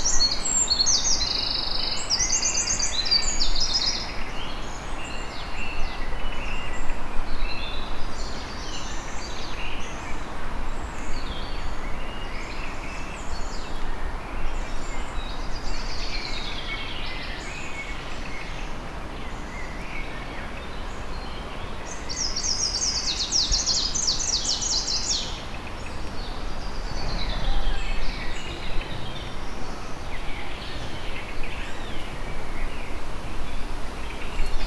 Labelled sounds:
Greenish Warbler (Phylloscopus trochiloides)